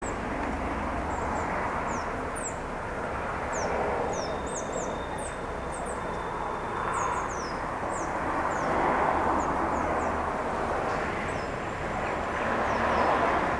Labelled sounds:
Coal Tit (Periparus ater)
- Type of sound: call
- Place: Cheboksary, gorod Cheboksary, Республика Чувашская - Чувашия, Russian Federation
- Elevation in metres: 190
- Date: 2013-10-10 13:00